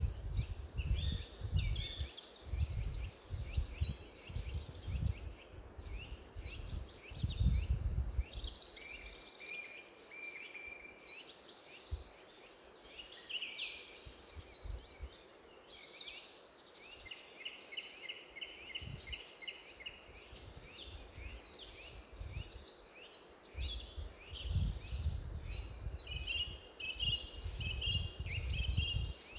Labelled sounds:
Song Thrush (Turdus philomelos)
- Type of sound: song
- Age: adult
- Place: Sila National Park, Province of Cosenza, Calabria, Italy
- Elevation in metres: 1600
- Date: 2022-04-20 17:30
- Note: Arn./sentiero